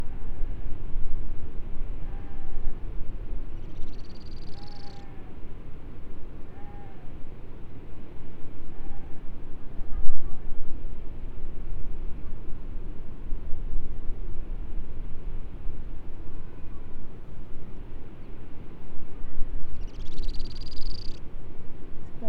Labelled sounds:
Streak-backed Canastero (Asthenes wyatti)
- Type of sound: song
- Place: Keara, La Paz, BO, Bolivia
- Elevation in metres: 3850
- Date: 2006-09-30 12:05
- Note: Habitat: Rocky bunch grass slopes. Weather: Cold, overcast. Distance to observer: 5m. Id-ed by: Sight. Sex of main vocalizer: ?. Number vocalizing: 1